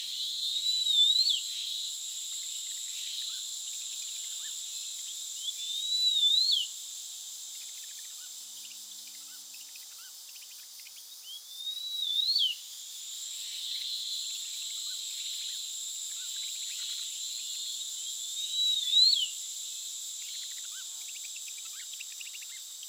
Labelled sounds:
Sunda Bush Warbler (Horornis vulcanius)
- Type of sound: song
- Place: Gunung Alab Tambunan Substation, Crocker Range National Park, Sabah, Malaysia
- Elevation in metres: 1900
- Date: 2023-03-28 15:27